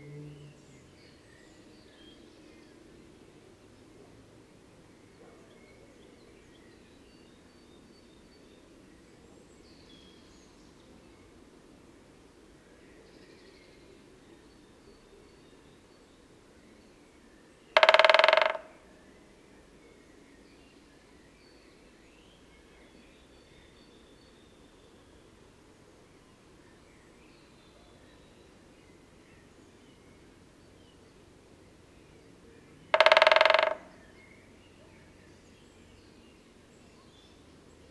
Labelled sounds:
Great Spotted Woodpecker (Dendrocopos major)
- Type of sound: drumming